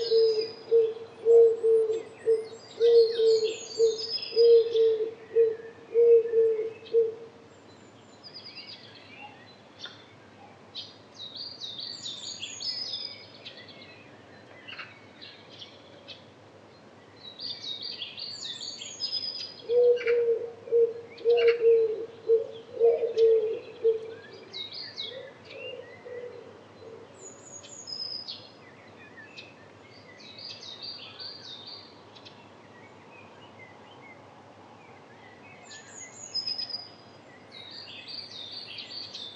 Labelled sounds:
Eurasian Collared Dove (Streptopelia decaocto)
- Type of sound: song